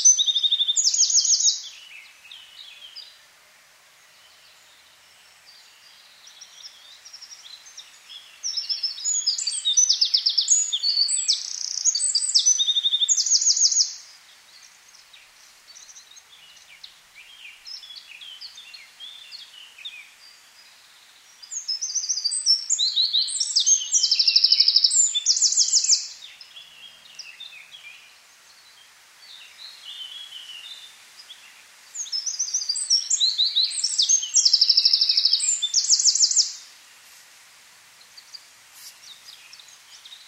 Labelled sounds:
Eurasian Wren (Troglodytes troglodytes)
- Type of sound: song